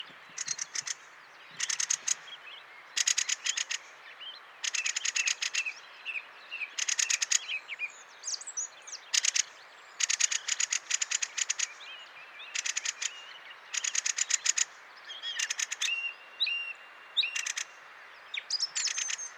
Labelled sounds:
Mistle Thrush (Turdus viscivorus)
- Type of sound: alarm call, call, flight call
- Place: Vulvoz, Jura, Bourgogne-Franche-Comté, France
- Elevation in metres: 600
- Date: 2021-02-28 18:30